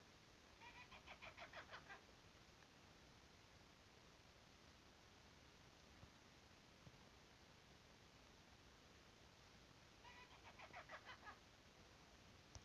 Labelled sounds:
Mountain Caracara (Phalcoboenus megalopterus)
- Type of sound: song
- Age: adult
- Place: Pica (near Pena Blanca), Tamarugal, Tarapacá, Chile
- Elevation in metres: 3900
- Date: 2020-12-12 09:05
- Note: Close to the nest